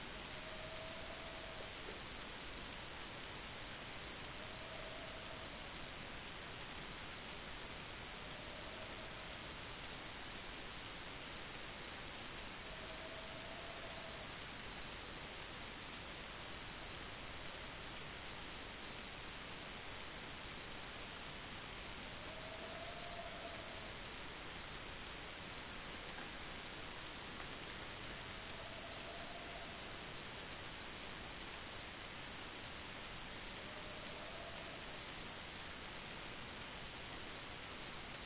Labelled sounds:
Tawny Owl (Strix aluco)